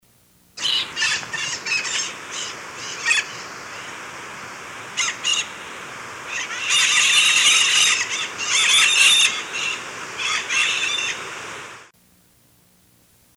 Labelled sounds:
Golden-plumed Parakeet (Leptosittaca branickii)
- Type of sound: call
- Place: Zamora-Chinchipe: Quebrada Calderón, upper Río Isimanchi, Cordillera Las Lagunillas, Ecuador
- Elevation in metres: 3000
- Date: 1992-11-12 10:00